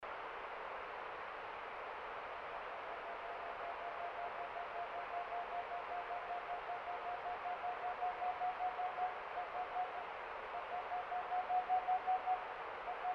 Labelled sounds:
Boreal Owl (Aegolius funereus)
- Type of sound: song
- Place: Cerinek, Czech Republic
- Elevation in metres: 750
- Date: 2008-03-30 1:53